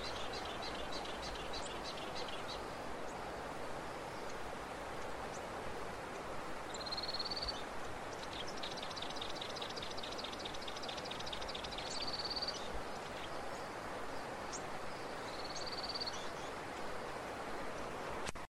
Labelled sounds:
White-chinned Thistletail (Asthenes fuliginosa)